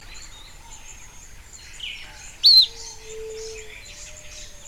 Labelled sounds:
Northern Scrub Flycatcher (Sublegatus arenarum)
- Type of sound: song?
- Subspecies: glaber
- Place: Peninsula de Araya, Sucre, Venezuela
- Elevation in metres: 0
- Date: 2003-07-28 06:30
- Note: ID certainty 100%. (Archiv. tape 172 side B track 14 seq. A)